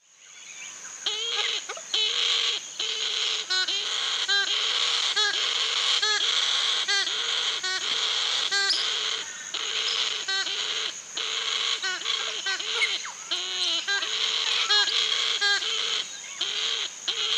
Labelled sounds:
Galah (Eolophus roseicapilla)
- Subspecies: kuhli
- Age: juvenile
- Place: Artemis Station, Queensland, Australia
- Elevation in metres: 110
- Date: 2018-08-27 16:30